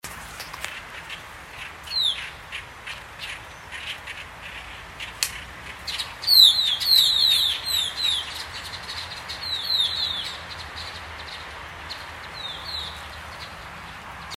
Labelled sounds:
Greyish Baywing (Agelaioides badius)
- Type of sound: alarm call, call
- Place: Parque General San Martin, Mendoza, Capital, Mendoza, Argentina
- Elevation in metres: 800
- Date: 2019-03-18 13:00
- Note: Numerous adults calling, apparent alarms due to presence of multiple fledglings. Most of group flies away toward end of recording